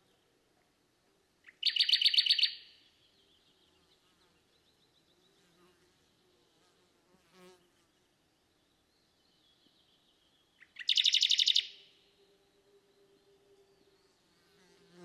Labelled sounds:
Radde's Warbler (Phylloscopus schwarzi)
- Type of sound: song